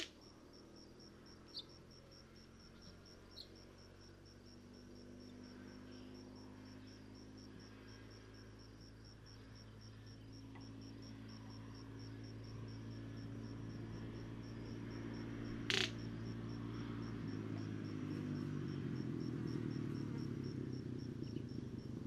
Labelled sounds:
Greater Roadrunner (Geococcyx californianus)
- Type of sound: bill rattle